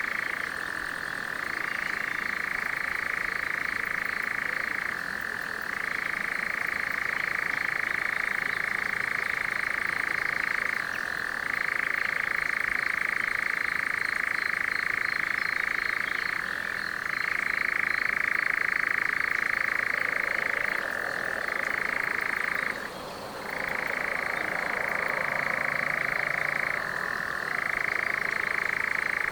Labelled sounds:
European Nightjar (Caprimulgus europaeus)
- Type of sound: song